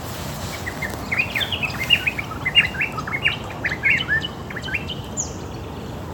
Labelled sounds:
Mangrove Honeyeater (Gavicalis fasciogularis)
- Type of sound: song
- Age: adult
- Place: Nudgee Beach, Brisbane City, Queensland, Australia
- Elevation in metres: 0
- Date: 2020-06-16 08:45